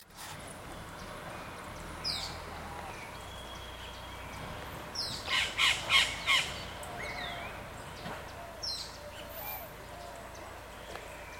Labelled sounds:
Social Flycatcher (Myiozetetes similis)
- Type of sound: call
- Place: Playa Flamingo, Guanacaste, Costa Rica
- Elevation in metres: 0
- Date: 2015-03-26 06:30
- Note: Trying to confirm the repeated call notes as Social Flycatcher which was seen in the vicinity. I have checked other sonograms on xeno-canto and it seems to match. Additional background species include parakeet/parrot and dove sp.. Not sure what made the flutelike note (grackle, blackbird, wren or oriole maybe) and there is also a unidentified trill at 3 seconds. Flutelike song IDed as Clay-colored Thrush, trill IDed as Great-tailed Grackle